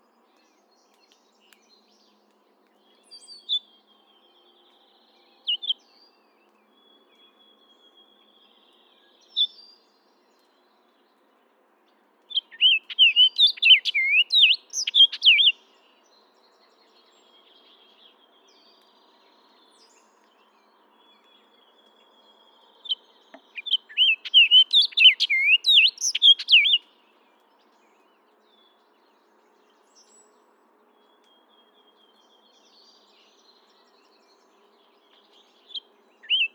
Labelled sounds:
Orchard Oriole (Icterus spurius)
- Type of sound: song